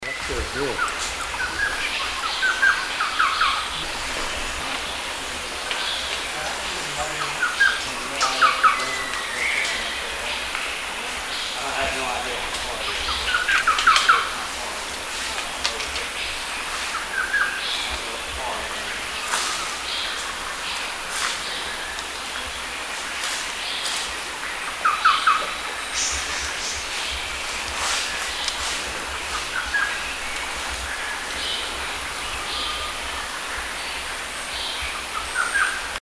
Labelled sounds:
Orange-breasted Trogon (Harpactes oreskios)
- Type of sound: song
- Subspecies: stellae
- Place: Kaeng Krachan National Park, Ban Krang, KM 15-18, Phetchaburi, Thailand
- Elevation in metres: 350
- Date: 2012-01-25
- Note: Two birds calling back and forth near the edge of the road in thick foliage